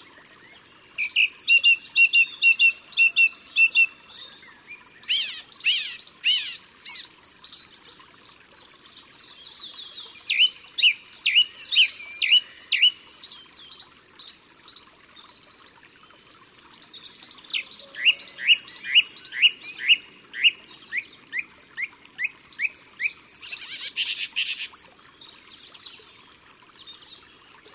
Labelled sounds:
Song Thrush (Turdus philomelos)
- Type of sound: song